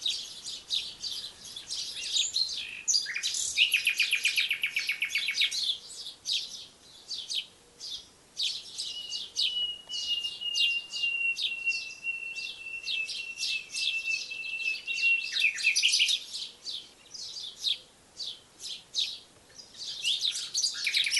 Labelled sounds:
House Sparrow (Passer domesticus)